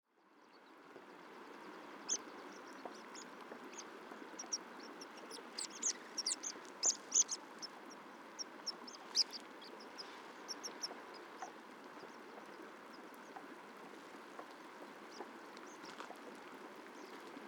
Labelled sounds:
Water Pipit (Anthus spinoletta)
- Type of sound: call
- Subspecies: coutellii
- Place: Roodbarak, Iran
- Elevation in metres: 1400
- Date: 2017-04-15 12:26